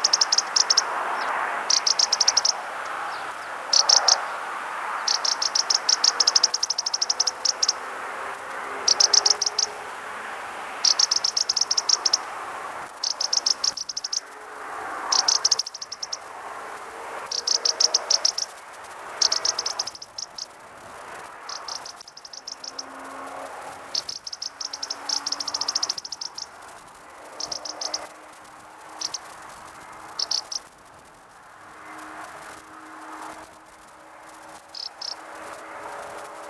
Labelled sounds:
Graceful Prinia (Prinia gracilis)
- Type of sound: call